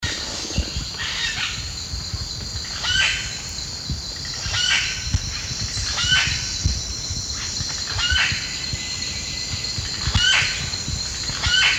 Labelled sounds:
Yellow-rumped Cacique (Cacicus cela)
- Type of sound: call, calls
- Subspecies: cela
- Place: Orellana: 'Maxus' road km 37 (27 km SSE Pompeya), Ecuador
- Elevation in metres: 250
- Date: 1994-10-31 07:10